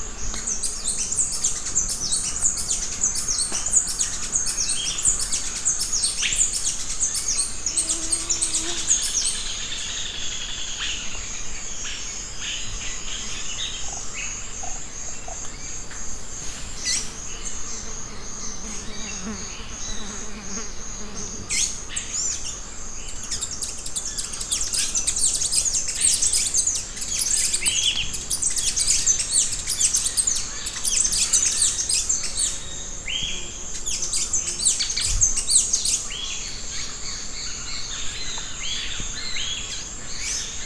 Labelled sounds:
Pearly-breasted Conebill (Conirostrum margaritae)
- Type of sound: song
- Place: Isla Riberalta, Beni, BO, Bolivia
- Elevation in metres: 150
- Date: 2005-11-14 06:56
- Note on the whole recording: Habitat: A few mid-stature trees in tall Cecropia woodland. Weather: Clear, humid. Perch height: ?m. Distance to observer: ?m. Id-ed by: Voice; not seen. Sex of main vocalizer: ?. Number vocalizing: 1